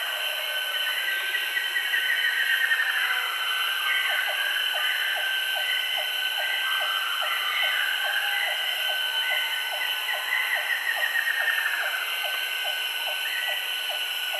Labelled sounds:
Scarlet-rumped Trogon (Harpactes duvaucelii)
- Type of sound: song